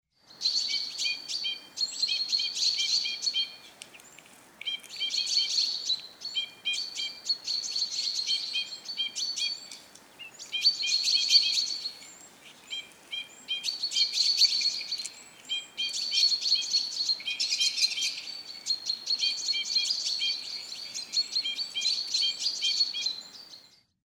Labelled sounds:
Two-barred Crossbill (Loxia leucoptera)
- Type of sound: call, excitement call
- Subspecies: bifasciata
- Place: Östervåla area, Uppland, Sweden
- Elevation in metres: 50
- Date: 2012-03-31 06:40